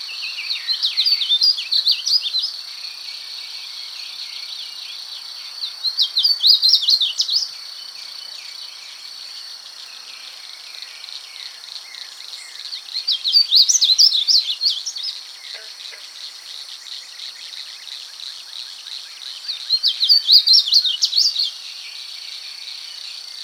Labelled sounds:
Painted Bunting (Passerina ciris)
- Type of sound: song